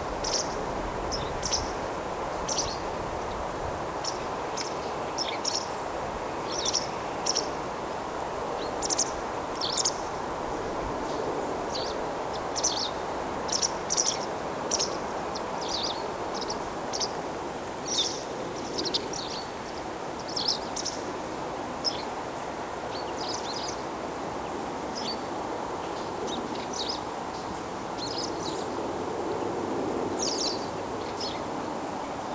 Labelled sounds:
White Wagtail (Motacilla alba)